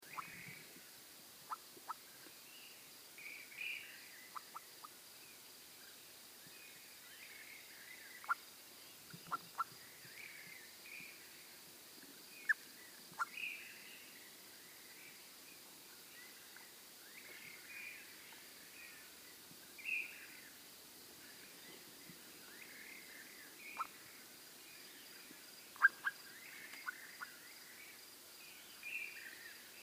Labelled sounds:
Common Poorwill (Phalaenoptilus nuttallii)
- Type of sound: call
- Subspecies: adustus
- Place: Portal, Arizona, United States
- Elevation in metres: 1400
- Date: 2021-06-16 04:23